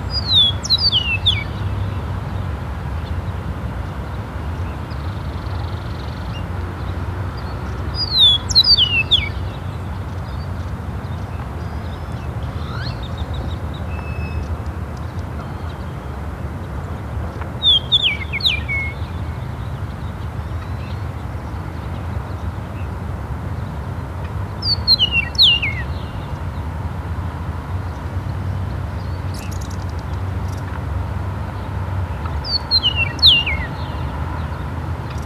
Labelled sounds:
Eastern Meadowlark (Sturnella magna)
- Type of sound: song